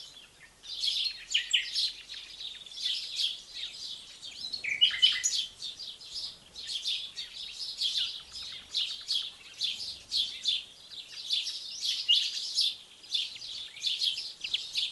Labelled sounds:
House Sparrow (Passer domesticus)